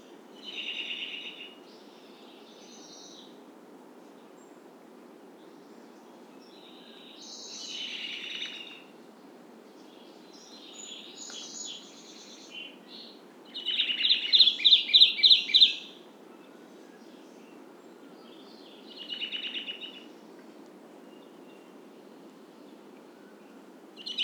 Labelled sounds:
Kentucky Warbler (Geothlypis formosa)
- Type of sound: song